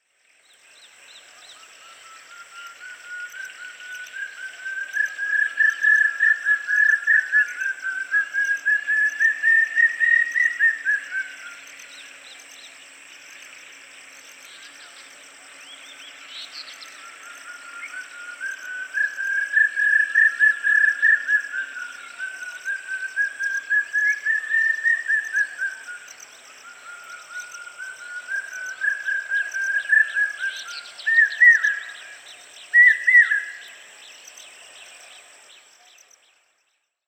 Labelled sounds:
Common Hawk-Cuckoo (Hierococcyx varius)
- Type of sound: song
- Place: Chitwan (near Ratnanagar), Narayani, Central Region, Nepal
- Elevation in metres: 190
- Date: 2012-03-29 17:00